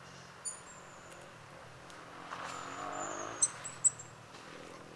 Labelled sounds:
Willow Tit (Poecile montanus)
- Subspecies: salicarius